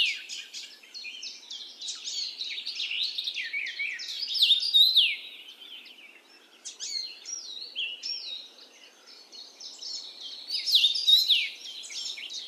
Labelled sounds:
Common Rosefinch (Carpodacus erythrinus)
- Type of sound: song